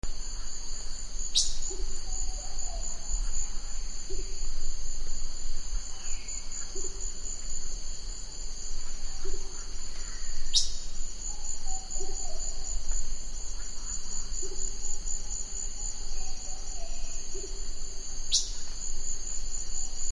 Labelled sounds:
Amazonian Grosbeak (Cyanoloxia rothschildii)
- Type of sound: call
- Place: Yachana forest reserve, 17km SE Loreto, Napo Province, Ecuador
- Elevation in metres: 475
- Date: 2007-12-24 08:30
- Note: a piercing pik! call